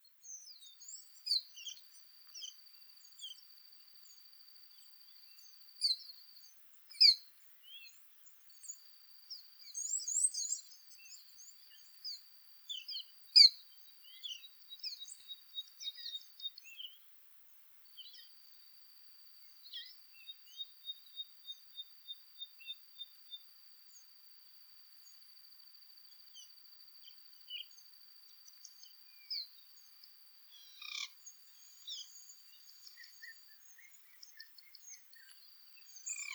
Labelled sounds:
Grey-capped Social Weaver (Pseudonigrita arnaudi)
- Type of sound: call
- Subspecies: arnaudi
- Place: Swara Plains Conservancy, Lukenya, Machakos County, Kenya
- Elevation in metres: 1600
- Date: 2020-02-01 08:30